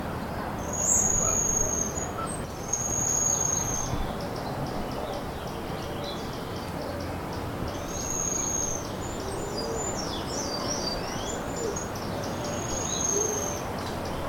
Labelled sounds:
White-barred Piculet (Picumnus cirratus)
- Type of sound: song
- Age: adult
- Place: Resende, Rio de Janeiro, Brazil
- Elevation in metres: 800
- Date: 2021-09-23 8:03